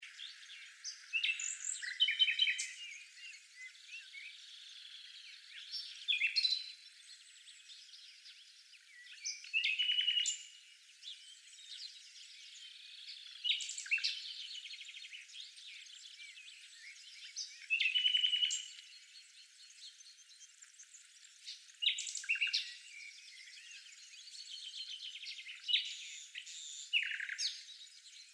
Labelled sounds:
Common Nightingale (Luscinia megarhynchos)
- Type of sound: song
- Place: Monfrague, Spain
- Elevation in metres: 33
- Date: 2012-04-25 06:00